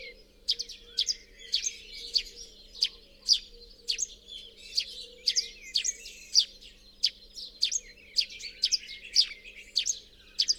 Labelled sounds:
Eurasian Tree Sparrow (Passer montanus)
- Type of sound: call